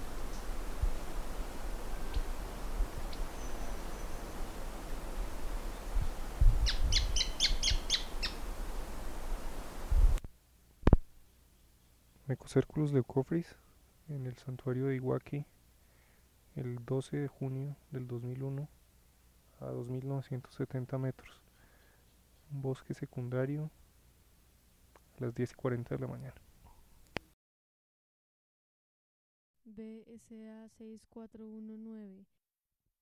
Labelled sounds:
White-throated Tyrannulet (Mecocerculus leucophrys)